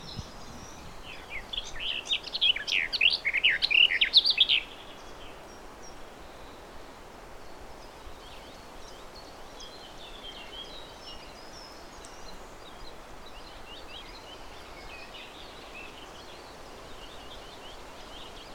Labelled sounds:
Garden Warbler (Sylvia borin)
- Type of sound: song
- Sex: male
- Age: adult
- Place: Arrondissement de Châtellerault (near Orches), Vienne, Nouvelle-Aquitaine, France
- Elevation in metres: 100
- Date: 2021-05-20 13:30